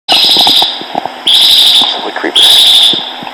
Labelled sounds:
Tyrannine Woodcreeper (Dendrocincla tyrannina)
- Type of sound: call
- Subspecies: tyrannina
- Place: Tandayapa Lodge trail, Ecuador
- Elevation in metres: 1750
- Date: 2003-03-07
- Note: rattling calls